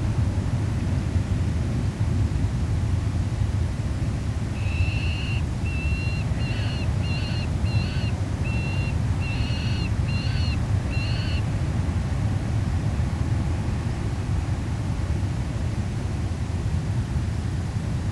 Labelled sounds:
Peregrine Falcon (Falco peregrinus)
- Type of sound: flight call